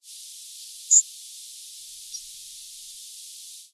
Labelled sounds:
White-throated Sierra Finch (Idiopsar erythronotus)
- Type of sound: call
- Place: Chivay area, Peru
- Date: 2009-08-04 15:00
- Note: ID certainty 100%. (Archiv. tape 548 side A track 80 seq. B)